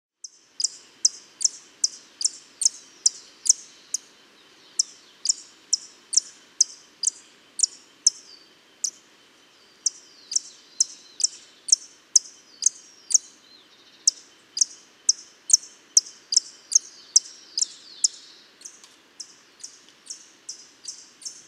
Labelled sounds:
Lesser Violetear (Colibri cyanotus)
- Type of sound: song
- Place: Finca Lerida, Panama
- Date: 2015-03-03 17:00